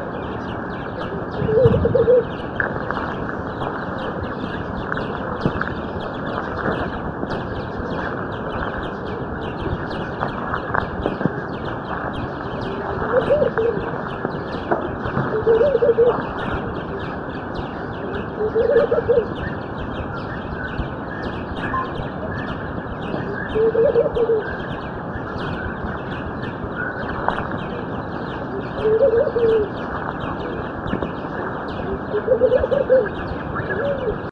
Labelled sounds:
Laughing Dove (Spilopelia senegalensis)
- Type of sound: song